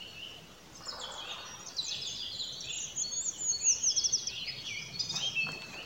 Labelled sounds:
Eurasian Treecreeper (Certhia familiaris)
- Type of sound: song
- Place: Zadubravlje, Općina Garčin, Brod-Posavina County, Croatia
- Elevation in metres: 90
- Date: 2022-04-06 11:30